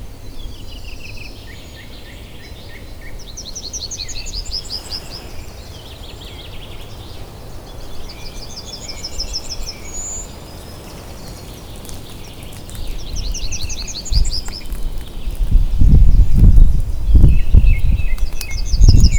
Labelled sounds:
Yellowhammer (Emberiza citrinella)